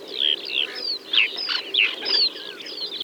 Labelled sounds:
Collared Pratincole (Glareola pratincola)
- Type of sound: call
- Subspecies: pratincola
- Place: Yekpyndy, Kazakhstan
- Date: 2011-05-25